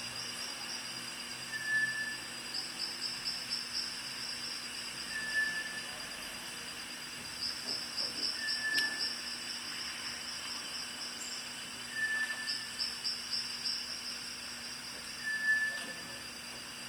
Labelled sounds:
Bartlett's Tinamou (Crypturellus bartletti)
- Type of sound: song